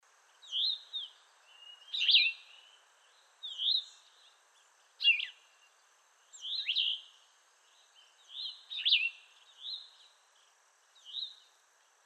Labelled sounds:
Hutton's Vireo (Vireo huttoni)
- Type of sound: song
- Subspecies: stephensi
- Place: Mesa El Campanero, Yécora, Sonora, Mexico
- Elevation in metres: 2000
- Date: 2018-07-30 09:05